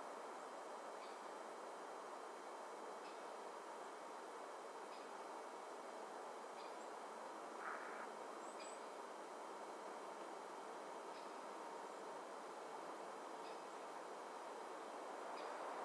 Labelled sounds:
Eurasian Jay (Garrulus glandarius)
- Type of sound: call